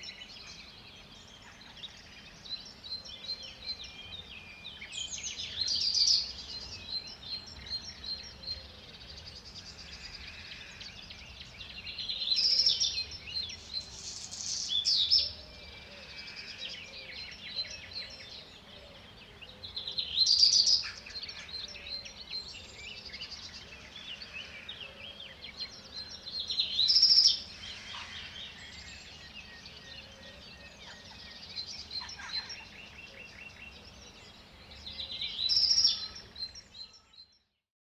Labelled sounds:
Black Redstart (Phoenicurus ochruros)
- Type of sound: song